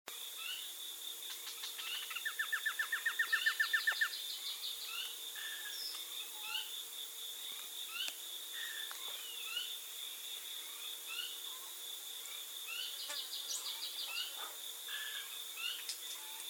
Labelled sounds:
Chattering Gnatwren (Ramphocaenus sticturus)
- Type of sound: call, song
- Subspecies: obscurus
- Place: Quebrada Upaquihua, San Martin dept., Peru
- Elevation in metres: 260
- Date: 2005-07-27 07:00
- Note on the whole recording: Vocalizations (natural before 0:23, after playback after that point) given by a pair (one singing, and perhaps giving the single 'chit' notes after about 1:05, with a second giving the rising trill. The singing bird was about 2-3m up in dense second growth with a canopy of about 7m